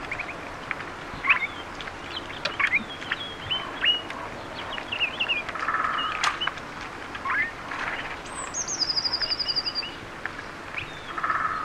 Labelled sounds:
Pine Grosbeak (Pinicola enucleator)
- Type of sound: call, song
- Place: Arvidsjaur, Norrbottens län, Sweden
- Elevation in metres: 400
- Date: 2018-03-11 07:00